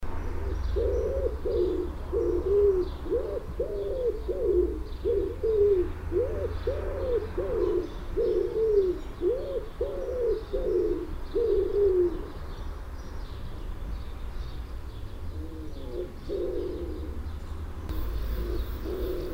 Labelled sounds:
Common Wood Pigeon (Columba palumbus)
- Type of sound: call, song
- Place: Rende (CS), Italy
- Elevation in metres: 316
- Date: 2012-07-04 09:34
- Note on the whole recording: In my garden. Also the whistling of wings